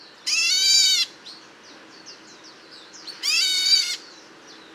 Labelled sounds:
Black Bulbul (Hypsipetes leucocephalus)
- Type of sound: call
- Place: Nuannuan, Taiwan
- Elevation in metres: 280
- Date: 2020-01-03 07:30